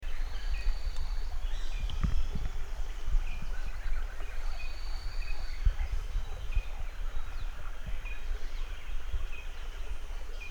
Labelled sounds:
Gabon Woodpecker (Dendropicos gabonensis)